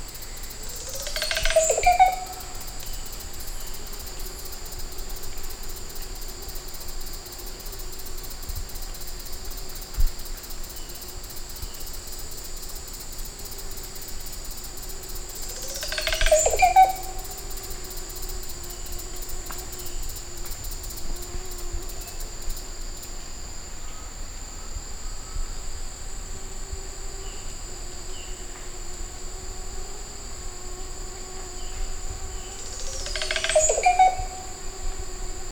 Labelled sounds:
Green Oropendola (Psarocolius viridis)
- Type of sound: song